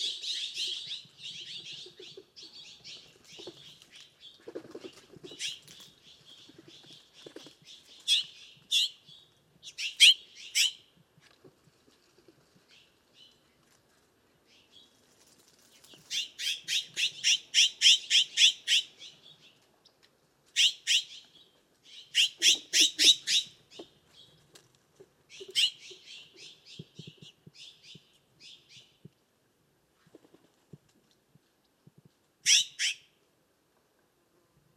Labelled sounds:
Mexican Jay (Aphelocoma wollweberi)
- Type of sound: call